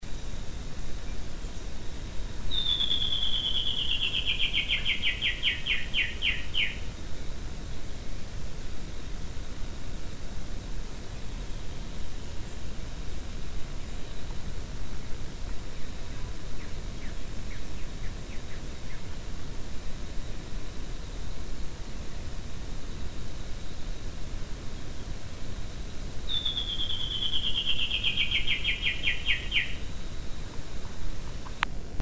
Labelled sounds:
White-bellied Antbird (Myrmeciza longipes)
- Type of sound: song
- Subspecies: boucardi
- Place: Icononzo (carretera a Melgar), Tolima, Colombia
- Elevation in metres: 1500
- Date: 2000-07-27 09:50